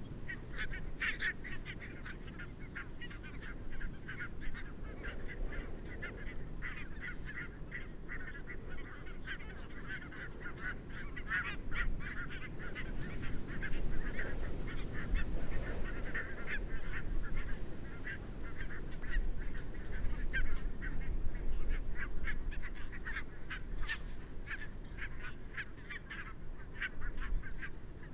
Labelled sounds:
Barnacle Goose (Branta leucopsis)